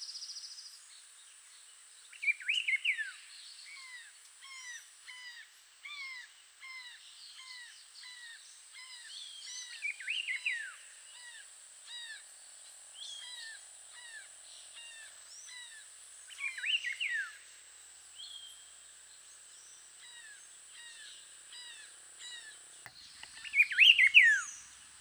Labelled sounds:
Rufous-browed Peppershrike (Cyclarhis gujanensis)
- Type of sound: song